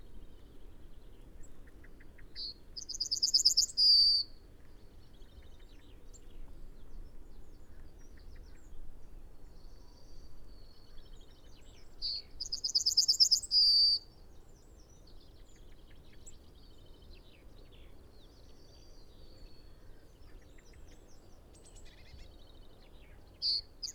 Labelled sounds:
Yellowhammer (Emberiza citrinella)
- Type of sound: song